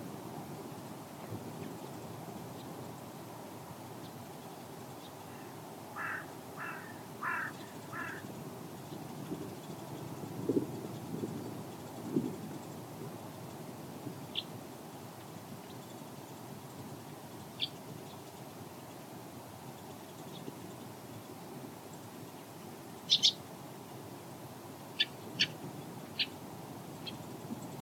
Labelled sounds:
Eurasian Tree Sparrow (Passer montanus)
- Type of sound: call